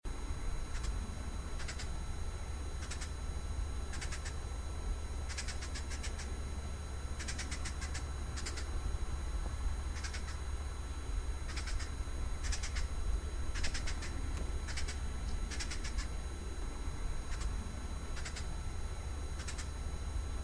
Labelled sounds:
Grey-barred Wren (Campylorhynchus megalopterus)
- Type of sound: scold
- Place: Above Cuernavaca, Mexico
- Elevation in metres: 2600
- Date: 2000-07-21 10:00
- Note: Pine Forest; this bird was ground-level